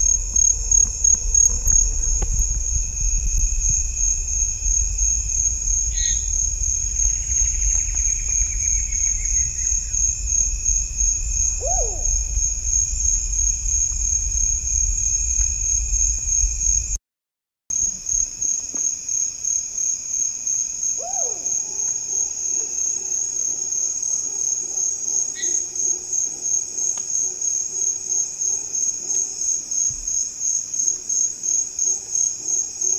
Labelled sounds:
Black-and-white Owl (Strix nigrolineata)
- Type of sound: call